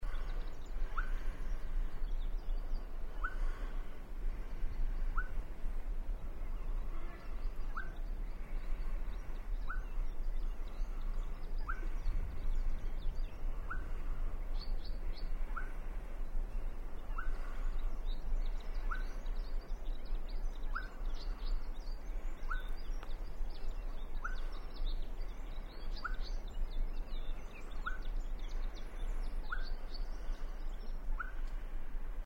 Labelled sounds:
Southern Boubou (Laniarius ferrugineus)
- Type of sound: call
- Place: Giants Castle Game Reserve, South Africa
- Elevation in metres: 1757
- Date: 2009-05-06 11:00